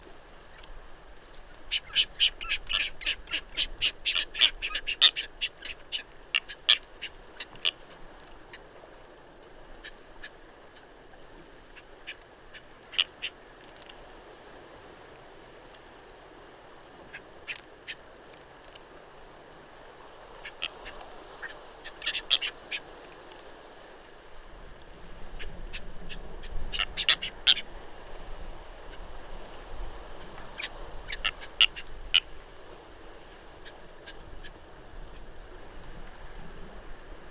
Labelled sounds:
Brown Booby (Sula leucogaster)
- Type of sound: call
- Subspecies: brewsteri
- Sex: female, male
- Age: juvenile
- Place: isla larga, PN Marietas, Nayarit, Mexico
- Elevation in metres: 10
- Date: 2016-09-16 17:30
- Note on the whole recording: wildtronics mono amplified DR05